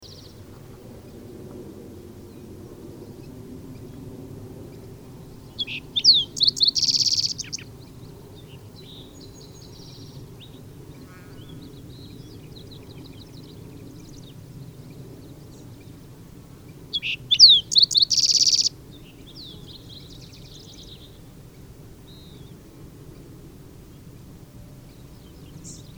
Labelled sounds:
Green-tailed Towhee (Pipilo chlorurus)
- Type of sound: song
- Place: Eldorado National Forest (near Pioneer), Amador County, California, United States
- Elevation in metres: 1400
- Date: 2014-05-28 08:56